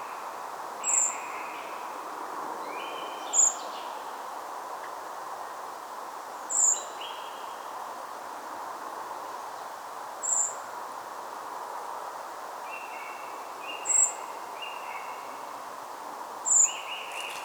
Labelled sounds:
Common Blackbird (Turdus merula)